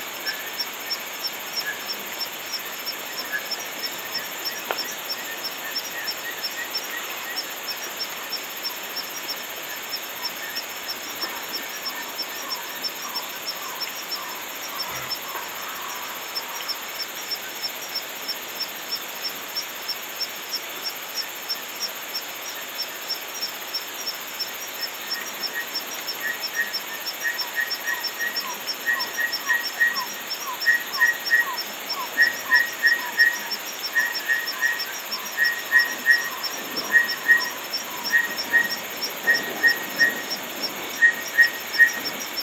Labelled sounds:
African Barred Owlet (Glaucidium capense)